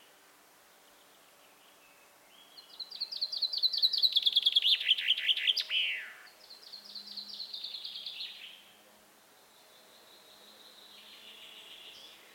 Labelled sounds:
Common Chaffinch (Fringilla coelebs)
- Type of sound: song